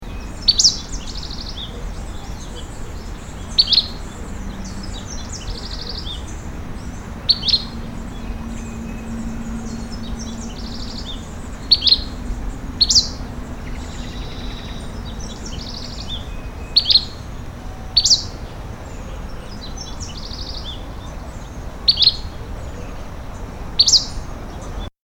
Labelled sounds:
Buff-breasted Flycatcher (Empidonax fulvifrons)
- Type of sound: call, song
- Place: MX Distrito federal la Loma baja, Mexico
- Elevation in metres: 2300
- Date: 2010-06-20
- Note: in the city, so city noise around